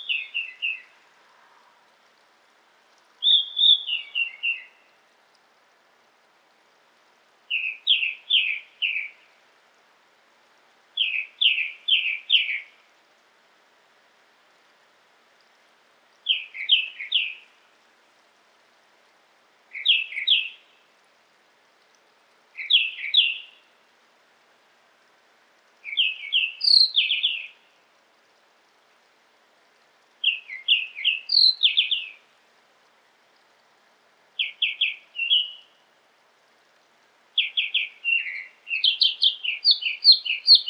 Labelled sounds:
Tropical Mockingbird (Mimus gilvus)
- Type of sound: song